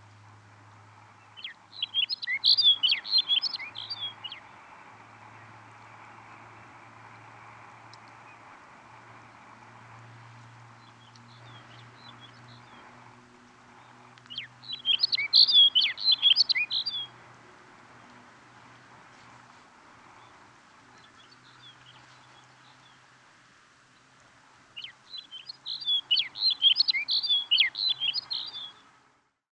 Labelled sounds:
Snow Bunting (Plectrophenax nivalis)
- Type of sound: song